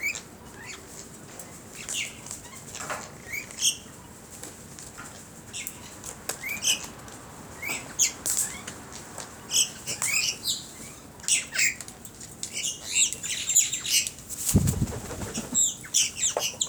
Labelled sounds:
Australian White Ibis (Threskiornis molucca)
- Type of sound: call